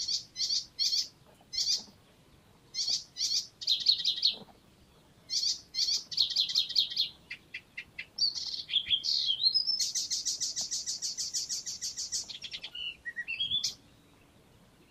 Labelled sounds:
Icterine Warbler (Hippolais icterina)
- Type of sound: song